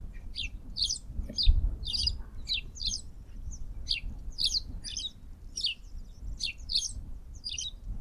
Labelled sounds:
Spanish Sparrow (Passer hispaniolensis)
- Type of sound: call, song
- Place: Anarita Park, Cyprus
- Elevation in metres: 200
- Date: 2024-03-23 13:00